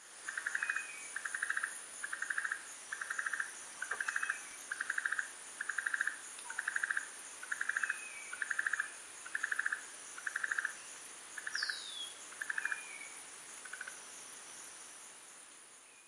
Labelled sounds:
Speckled Tinkerbird (Pogoniulus scolopaceus)
- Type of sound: song
- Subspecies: scolopaceus
- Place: Parc National de la Forêt du Banco, Abidjan, Ivory Coast
- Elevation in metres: 30
- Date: 2016-07-24 12:00
- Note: Not seen singing, but at least one bird seen in vicinity